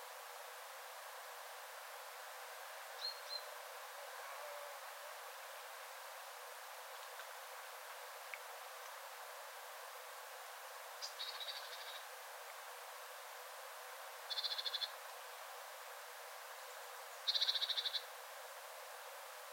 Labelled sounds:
Marsh Tit (Poecile palustris)
- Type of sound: call